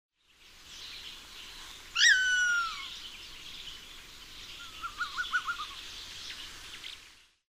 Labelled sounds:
Cuckoo Roller (Leptosomus discolor)
- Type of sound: call
- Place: Ankarafantsika NP, Mahajanga, Madagascar
- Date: 2012-10-11 08:00
- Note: Soft call